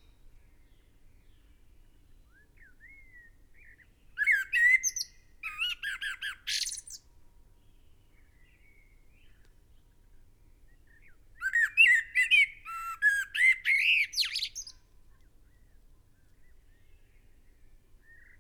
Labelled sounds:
Common Blackbird (Turdus merula)
- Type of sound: song